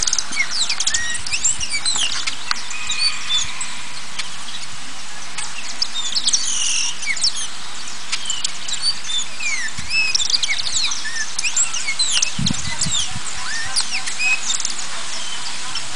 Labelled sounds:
Greyish Baywing (Agelaioides badius)
- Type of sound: song
- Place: Vitor Meireles, Santa Catarina, Brazil
- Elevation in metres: 400
- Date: 2010-09-25 11:58